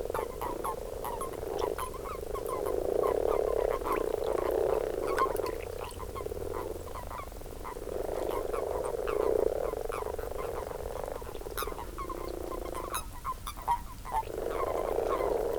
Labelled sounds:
Common Frog (Rana temporaria)
- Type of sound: advertisement call